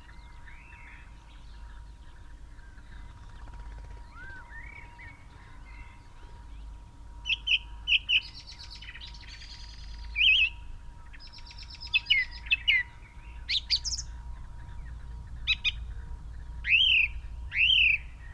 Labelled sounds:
Song Thrush (Turdus philomelos)
- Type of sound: song